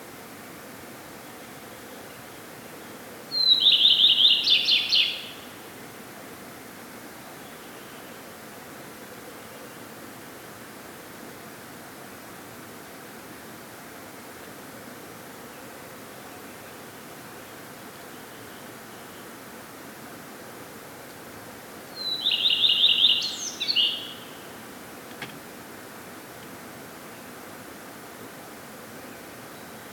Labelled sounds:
Common Redstart (Phoenicurus phoenicurus)
- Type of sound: song